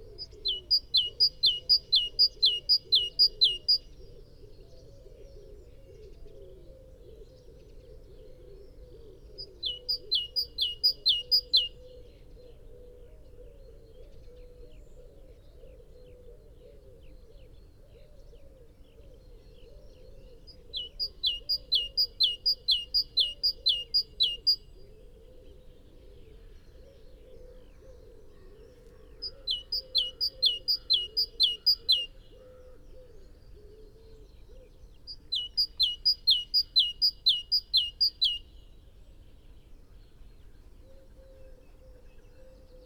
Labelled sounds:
Great Tit (Parus major)
- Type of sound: song